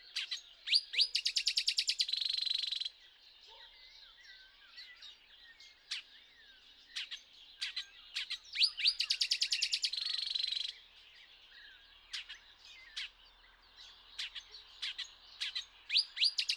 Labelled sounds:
White-throated Towhee (Melozone albicollis)
- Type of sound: song